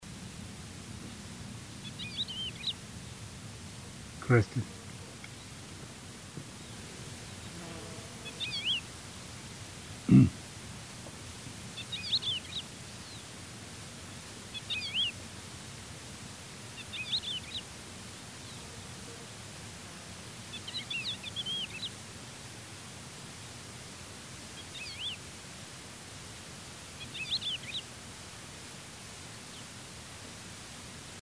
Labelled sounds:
Crested Lark (Galerida cristata)
- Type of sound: song
- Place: 2.8 km E of Ermita de San Frutos, Hoces del Duratón, Castilla y León, Spain
- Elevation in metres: 1034
- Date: 2014-04-08 10:20
- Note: From top of bushon dry open plateau with rocks and low herbs. Bill seemed fairly long and decurved, but